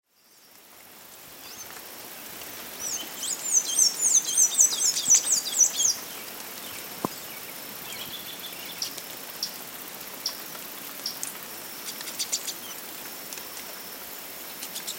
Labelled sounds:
Blue-grey Tanager (Thraupis episcopus)
- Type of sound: song
- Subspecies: coelestis
- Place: ACM Riberas del Zamora, Limón Indanza, Morona Santiago, Ecuador
- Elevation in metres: 650
- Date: 2014-01-22 11:00